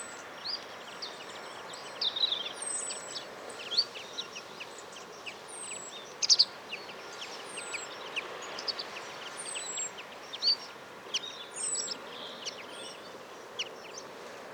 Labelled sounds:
Common Chiffchaff (Phylloscopus collybita)
- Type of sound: flight call, slightly monotonous
- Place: Lège-Cap-Ferret, Gironde, Nouvelle-Aquitaine, France
- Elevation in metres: 10
- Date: 2019-10-21 09:00